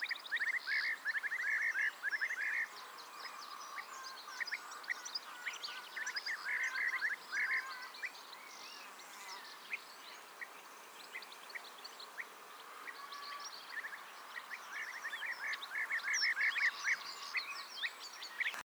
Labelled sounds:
European Bee-eater (Merops apiaster)